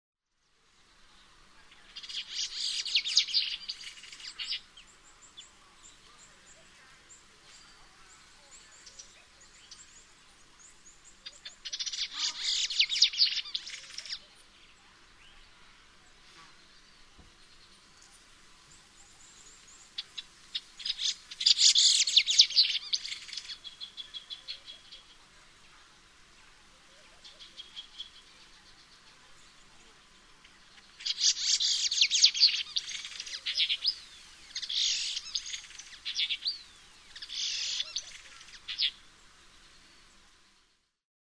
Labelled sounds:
Little Weaver (Ploceus luteolus)
- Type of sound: song
- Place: Mole National Park, Ghana
- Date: 2022-03-19 08:00